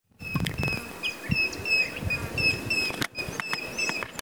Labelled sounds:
African Grey Hornbill (Lophoceros nasutus)
- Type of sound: call
- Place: Akagera National Park, Rwanda
- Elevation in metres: 1500
- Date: 2010-10-03 06:20